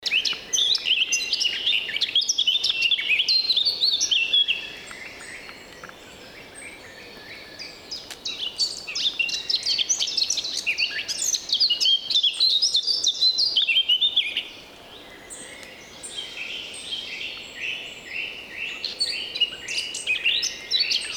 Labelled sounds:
Eurasian Blackcap (Sylvia atricapilla)
- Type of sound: song
- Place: Kotten, Winterswijk, Gelderland, Netherlands
- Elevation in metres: 50
- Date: 2017-04-15 08:00